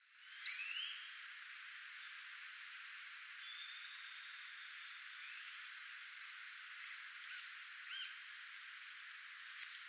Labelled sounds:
Great-tailed Grackle (Quiscalus mexicanus)
- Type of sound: call
- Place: Guanacaste, Costa Rica
- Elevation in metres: 10
- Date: 2015-03-24 10:00
- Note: Having difficulty finding a match on Xeno-Canto. Will keep looking but in the meantime posting as Mystery Myiarchus. Wrongly IDed. Forum IDed bird as Great-tailed Grackle